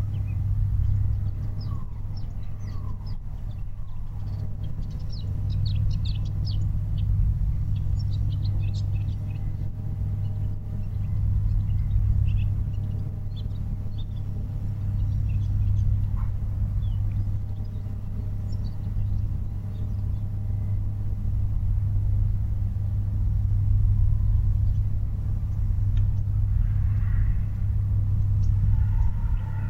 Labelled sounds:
Red-backed Shrike (Lanius collurio)
- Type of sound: imitation, song
- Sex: male
- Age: adult
- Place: Eemshaven, Het Hogeland, Groningen, Netherlands
- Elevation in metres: 0
- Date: 2021-06-10 15:00
- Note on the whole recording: Came across this territorial bird, and once i realized it was singing i started the recording. Never heard this before. It was singing on a fence of an electric plant, which is a big shame due to the backround noise, you can hear it in the recording